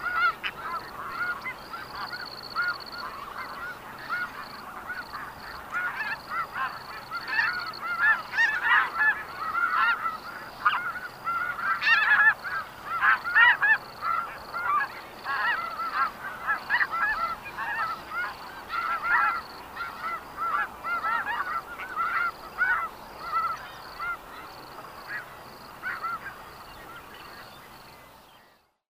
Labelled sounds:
Snow Goose (Anser caerulescens)
- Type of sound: call